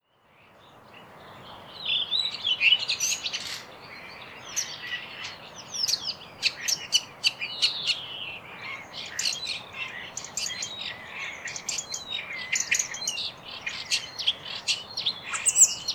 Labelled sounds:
Common Starling (Sturnus vulgaris)
- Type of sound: song
- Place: Laajalahti, Espoo, Uusimaa, Finland
- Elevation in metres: 0
- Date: 2018-04-12 16:05